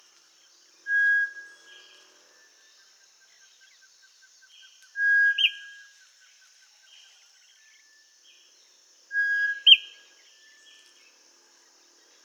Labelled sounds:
Cinereous Tinamou (Crypturellus cinereus)
- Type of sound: song
- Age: adult
- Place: Área Protegida y Reserva Natural Aquicuana, near Riberalta, Bolivia
- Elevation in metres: 140
- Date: 2023-10-20 06:33